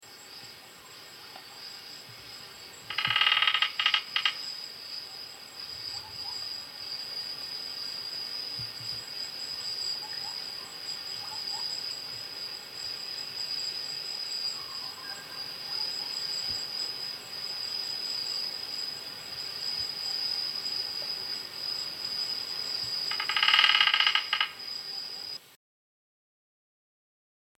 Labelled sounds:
White-browed Piculet (Sasia ochracea)
- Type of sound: drumming
- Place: Cat Tien National Park, Cochinchina, Vietnam
- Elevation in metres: 100